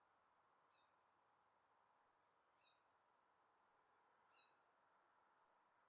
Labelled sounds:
Little Owl (Athene noctua)
- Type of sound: call
- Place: Ussac, Corrèze, Nouvelle-Aquitaine, France
- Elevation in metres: 170
- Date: 2020-11-04 19:00